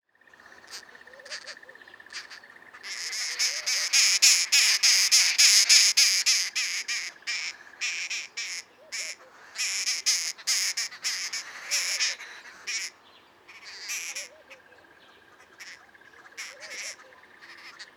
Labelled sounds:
Arrow-marked Babbler (Turdoides jardineii)
- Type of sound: call
- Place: Chisipite, Harare, Zimbabwe
- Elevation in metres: 1500
- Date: 1995-04-02 08:00
- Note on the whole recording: small flock on ground